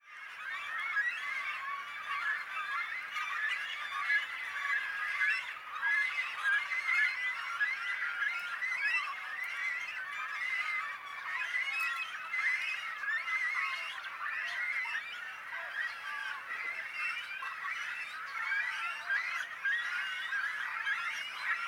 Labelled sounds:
White-breasted Cormorant (Phalacrocorax lucidus)
- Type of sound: begging call, call
- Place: PN des Iles de la Madeleine, Senegal
- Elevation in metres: 10
- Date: 2016-11-27 16:30
- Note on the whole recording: Large colony, partly in baobab trees, with several nests containing young begging for food